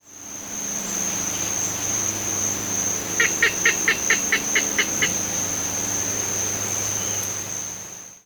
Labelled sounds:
Little Bittern (Ixobrychus minutus)
- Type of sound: call
- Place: Marjal dels Moros (Sagunt), Valencia, Comunidad Valenciana, Spain
- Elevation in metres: 0
- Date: 2020-06-26 09:40